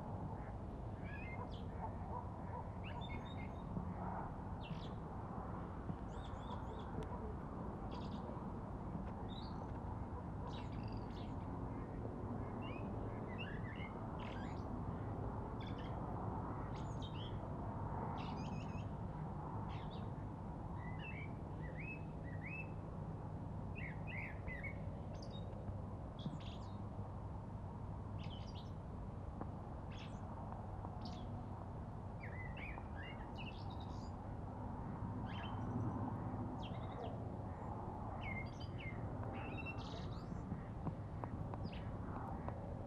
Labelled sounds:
Common Blackbird (Turdus merula)
- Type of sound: song